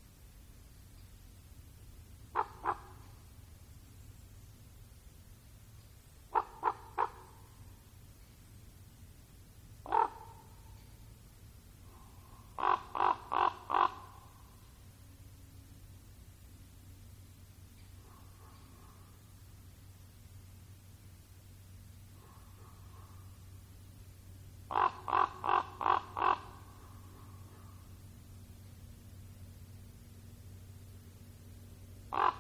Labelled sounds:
Northern Raven (Corvus corax)
- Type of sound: call